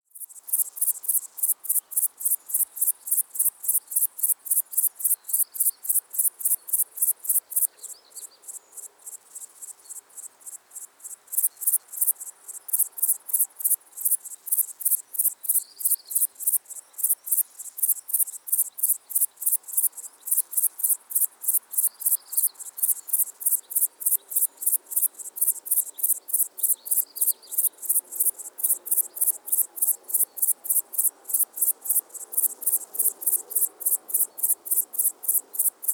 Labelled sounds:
Spanish Green Bush-cricket (Tettigonia hispanica)
- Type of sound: calling song
- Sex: male
- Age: adult
- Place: Puerto De Cotos, Segovia, Castilla y León, Spain
- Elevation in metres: 1800
- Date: 2016-08-16 21:10
- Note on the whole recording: Temperature unknown. High-pass filtered. m10 + me66